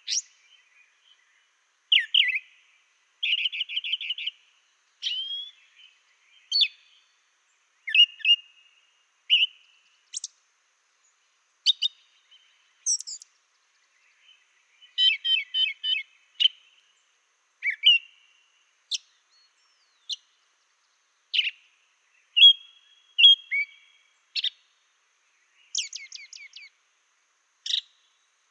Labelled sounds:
Black Thrush (Turdus infuscatus)
- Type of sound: song